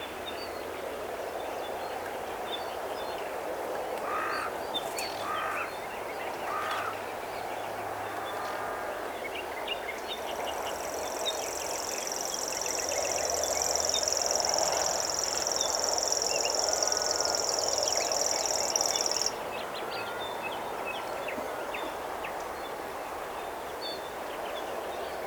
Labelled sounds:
Common Grasshopper Warbler (Locustella naevia)
- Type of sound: song